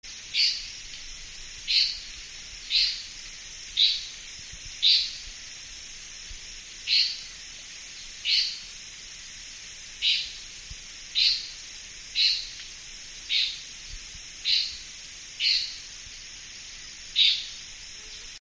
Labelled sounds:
Pale-browed Treehunter (Cichlocolaptes leucophrus)
- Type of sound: call
- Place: RPPN Chácara Edith, Brusque, Santa Catarina, Brazil
- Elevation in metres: 30
- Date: 2011-03-01 16:25